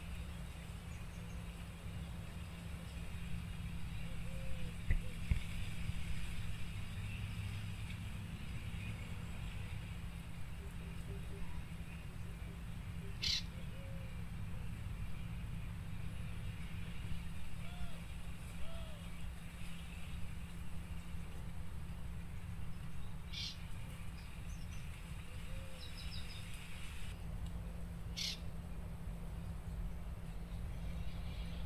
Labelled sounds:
Eurasian Reed Warbler (Acrocephalus scirpaceus)
- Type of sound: call